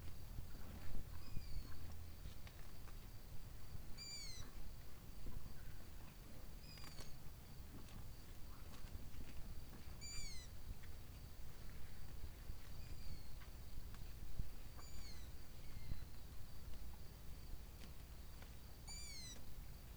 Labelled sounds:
Long-eared Owl (Asio otus)